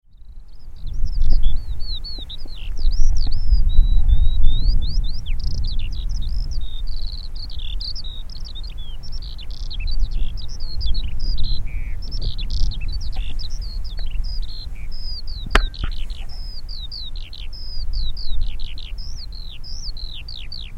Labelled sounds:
Eurasian Skylark (Alauda arvensis)
- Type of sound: song
- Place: Touriñán, A Coruña, Galicia, Spain
- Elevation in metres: 50
- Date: 2021-03-14 13:30